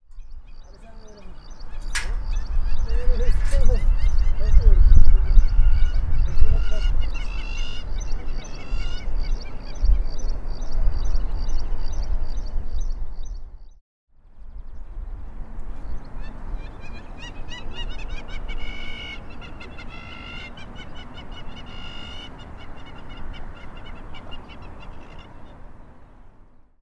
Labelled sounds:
Hamerkop (Scopus umbretta)
- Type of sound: call
- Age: adult
- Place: Abha Dam, Saudi Arabia
- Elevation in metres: 2300
- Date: 2022-08-17 07:00
- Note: Two cuts, taken c1min apart of birds calling after landing on rock on edge of dam. Three birds in all, two seen mating. Also Graceful Prinia